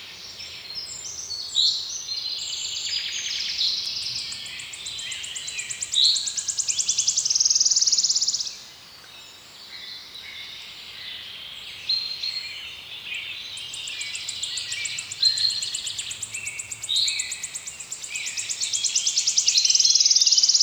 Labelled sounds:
Wood Warbler (Phylloscopus sibilatrix)
- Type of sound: song